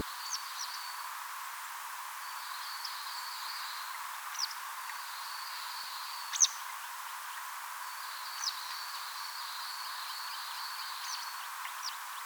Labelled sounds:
Citrine Wagtail (Motacilla citreola)
- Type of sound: call
- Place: Baikal Ringing Station, Tankhoy, Irkutsk, Russian Federation
- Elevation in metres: 440
- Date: 2018-05-28